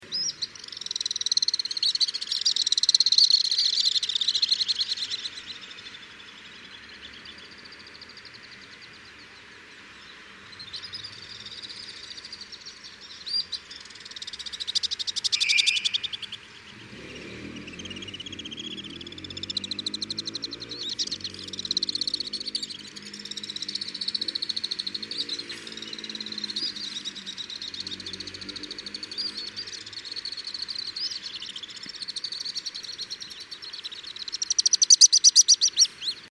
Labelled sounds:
Alpine Swift (Tachymarptis melba)
- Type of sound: flight call
- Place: Esparreguera, Catalonia, Spain
- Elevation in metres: 240
- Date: 2016-08-05 20:51
- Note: Flock of birds in flight. Traffic noise